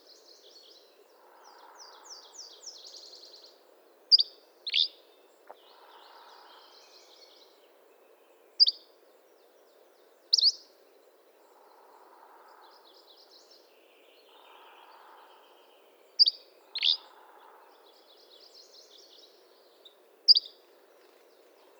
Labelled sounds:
American Dusky Flycatcher (Empidonax oberholseri)
- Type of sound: song